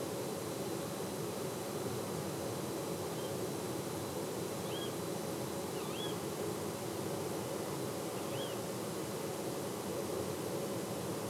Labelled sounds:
Tawny Owl (Strix aluco)
- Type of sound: call